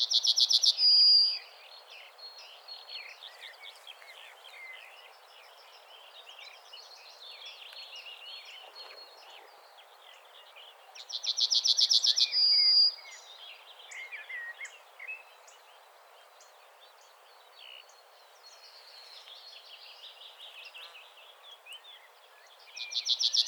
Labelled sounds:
Yellowhammer (Emberiza citrinella)
- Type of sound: song